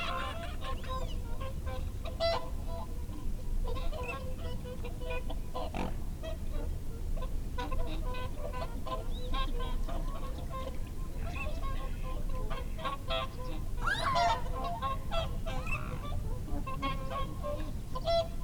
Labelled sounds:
Whooper Swan (Cygnus cygnus)